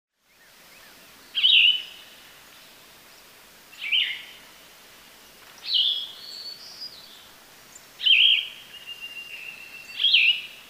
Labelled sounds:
Yellow-throated Vireo (Vireo flavifrons)
- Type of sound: song
- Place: Lost Maples State Natural Area, Texas, United States
- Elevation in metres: 700
- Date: 2012-04-09 09:07